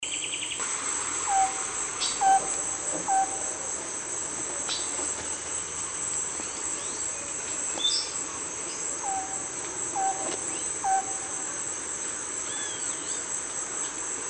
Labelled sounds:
Amazonian Antpitta (Hylopezus berlepschi)
- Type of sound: song
- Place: Serra dos Carajás. Rio Parauapebas, Brazil
- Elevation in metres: 160
- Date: 2002-01-29 16:42
- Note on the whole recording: undergrowth beside stream in várzea forest - two takes, natural and after playback